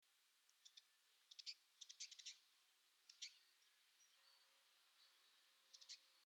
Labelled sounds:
Eurasian Siskin (Spinus spinus)
- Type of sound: call
- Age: adult
- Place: Luojing Water Conservation Forest, Shanghai, China
- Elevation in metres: 0
- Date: 2020-12-27 12:29
- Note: zeze……